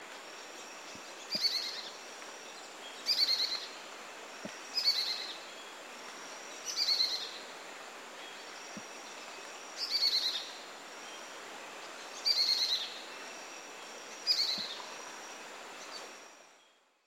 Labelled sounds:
Red-bellied Paradise Flycatcher (Terpsiphone rufiventer)
- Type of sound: song
- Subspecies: neumanni
- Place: Mikongo, Lope, Ogooué-Ivindo, Gabon
- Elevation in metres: 420
- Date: 2022-10-28 14:30